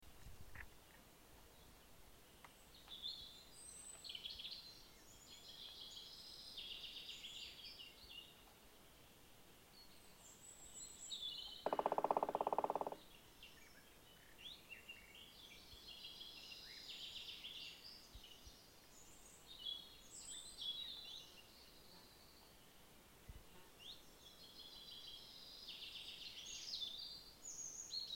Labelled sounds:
Black Woodpecker (Dryocopus martius)
- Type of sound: drumming
- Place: Salines-Bassegoda, Girona, Catalunya, Spain
- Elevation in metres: 900
- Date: 2011-06-18